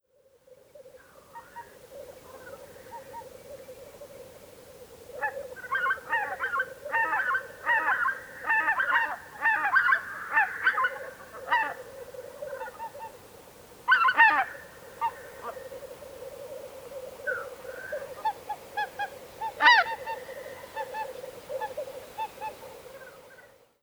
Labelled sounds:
Greater White-fronted Goose (Anser albifrons)
- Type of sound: flight call
- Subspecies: albifrons
- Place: Koitjärve, Kuusalu Parish, Harju maakond, Estonia
- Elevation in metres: 80
- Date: 2021-04-29 05:30